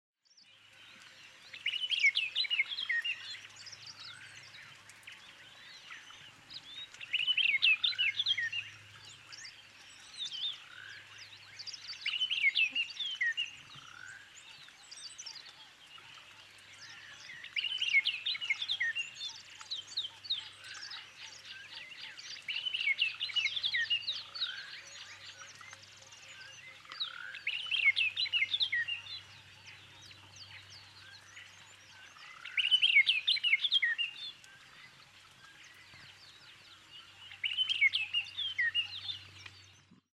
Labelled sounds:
Sombre Greenbul (Andropadus importunus)
- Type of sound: song
- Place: Near Lembeni, Kilimanjaro, Tanzania
- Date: 2019-11-07 06:00